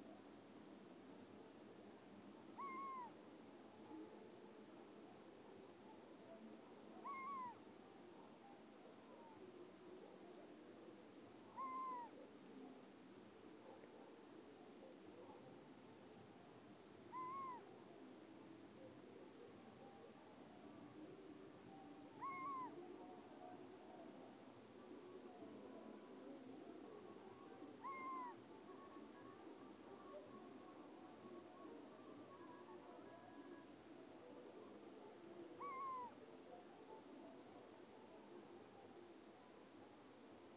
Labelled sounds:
Little Owl (Athene noctua)
- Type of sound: song